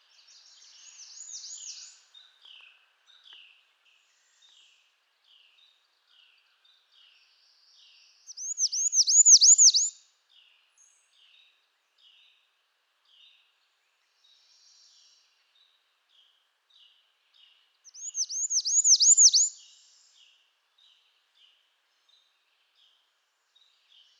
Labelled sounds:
American Redstart (Setophaga ruticilla)
- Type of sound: song